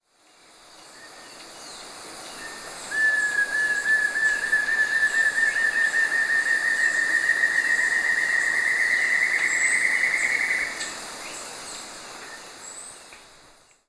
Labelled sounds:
Black-and-yellow Broadbill (Eurylaimus ochromalus)
- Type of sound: song
- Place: KM12 Viewpoint, Bala Sector, Hala-Bala Wildlife Sanctuary, Thailand
- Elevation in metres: 440
- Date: 2014-06-21 11:15